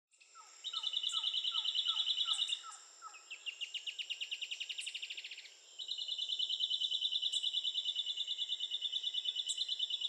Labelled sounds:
Trilling Gnatwren (Ramphocaenus melanurus)
- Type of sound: song
- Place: Montagne de Fer - Mana, French Guiana
- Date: 2010-06-26 08:17
- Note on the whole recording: Group of three birds